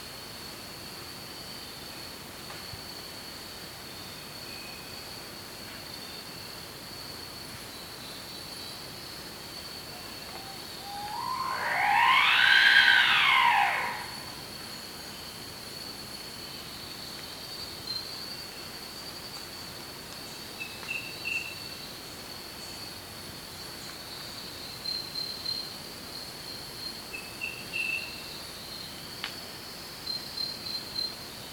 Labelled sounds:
Wattled Guan (Aburria aburri)
- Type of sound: song